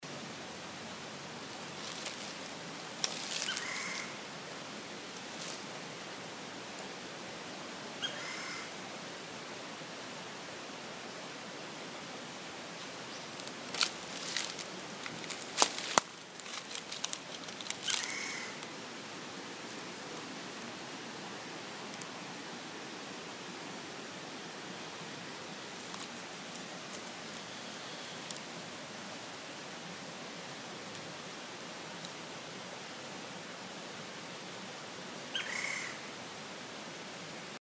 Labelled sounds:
Lineated Woodpecker (Dryocopus lineatus)
- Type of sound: call
- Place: Heredia, Heredia, Heredia Province, Costa Rica
- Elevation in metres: 1100
- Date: 2014-01-17 05:00
- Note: Grabada con Iphone 4s, con la app de Notas de voz. Había también un Buteo plagiatus en el mismo árbol, pero no emitió sonidos